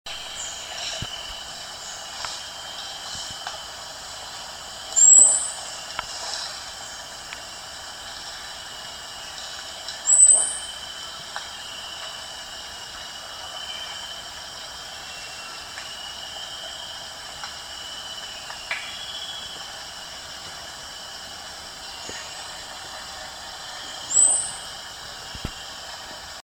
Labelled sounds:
Golden-breasted Fruiteater (Pipreola aureopectus)
- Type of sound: song
- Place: El Dorado Lodge, Santa Marta, Magdalena, Colombia
- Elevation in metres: 1900
- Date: 2013-06-13 09:00